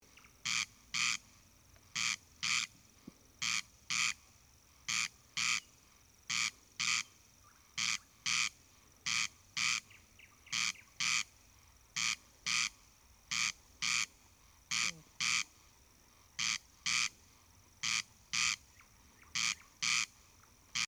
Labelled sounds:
Corn Crake (Crex crex)
- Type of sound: song
- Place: Gmina Sztabin (near Kamienna Stara), sokólski, podlaskie, Poland
- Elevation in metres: 120
- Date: 2015-05-23 22:00